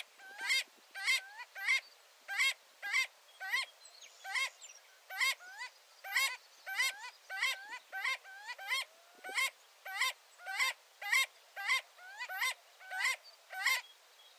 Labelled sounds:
Marbled Godwit (Limosa fedoa)
- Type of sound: call